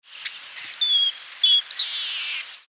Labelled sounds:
Chestnut-capped Blackbird (Chrysomus ruficapillus)
- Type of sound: song
- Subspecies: ruficapillus
- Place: Estancia El Cachapé, Chaco, Argentina -26.53, -59.00, Argentina
- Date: 2000-10-15 07:30
- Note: Short song of a perched male. Flocks of up to 15 blackbirds of both sexes were passing through the area during rainy weather. male From Bird Sounds of Southern South America by Lopez-Lanus (2008)